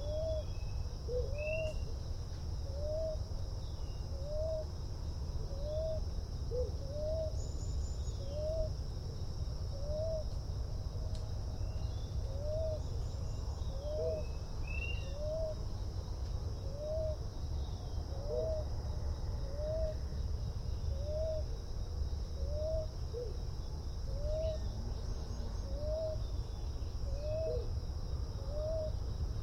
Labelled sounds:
Common Ground Dove (Columbina passerina)
- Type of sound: song